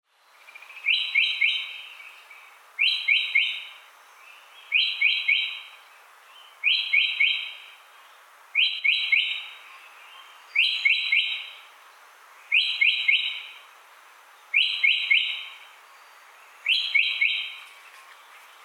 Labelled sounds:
Dusky Long-tailed Cuckoo (Cercococcyx mechowi)
- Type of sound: call, song
- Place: The Neck, Bwindi NP, Kinkiizi, Kanungu, Western Region, Uganda
- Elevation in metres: 1500
- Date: 2015-02-28 14:34
- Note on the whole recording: Same individual as in XC241396, singing from mid level. Habitat: primary evergreen forest